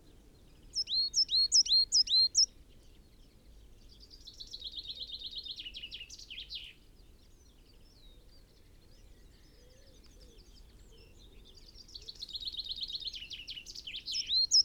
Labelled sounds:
Coal Tit (Periparus ater)